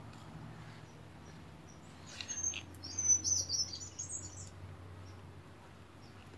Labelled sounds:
Bluish Flowerpiercer (Diglossa caerulescens)
- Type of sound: song
- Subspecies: saturata
- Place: San Sebastián de La Castellana, municipio El Retiro, departamento de Antioquia, Colombia
- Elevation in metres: 2800
- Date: 2018-05-18 10:24